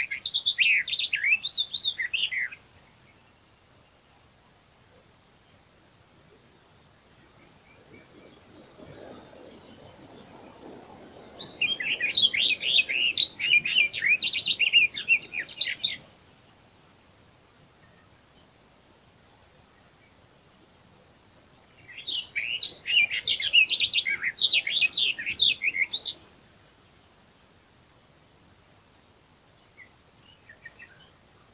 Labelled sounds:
Barred Warbler (Curruca nisoria)
- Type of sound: song